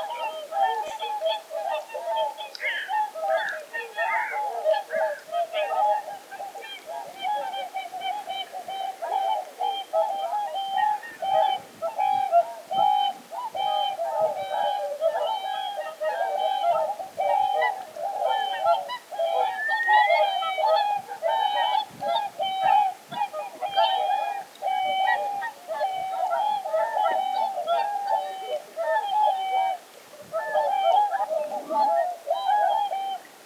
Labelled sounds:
Whooper Swan (Cygnus cygnus)